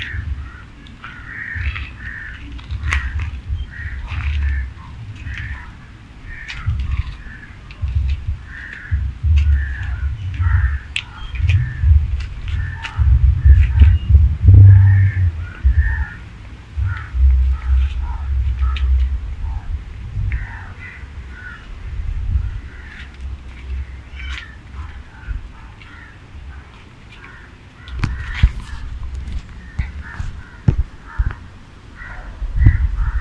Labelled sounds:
House Crow (Corvus splendens)